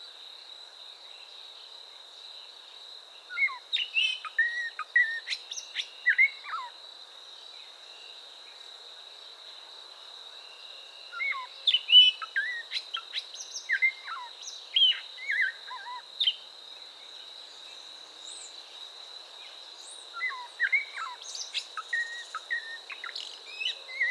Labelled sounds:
Blue Mockingbird (Melanotis caerulescens)
- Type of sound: song